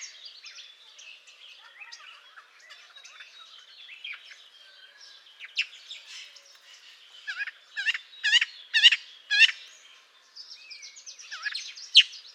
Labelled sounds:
White-fronted Amazon (Amazona albifrons)
- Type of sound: call